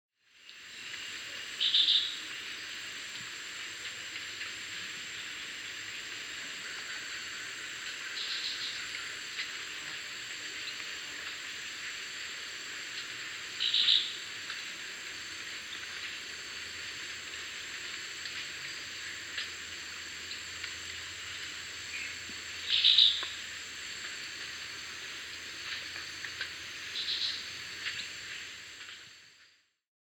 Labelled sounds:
Golden-sided Euphonia (Euphonia cayennensis)
- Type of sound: call
- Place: Colakreek, Para, Suriname
- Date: 2014-03-21 16:00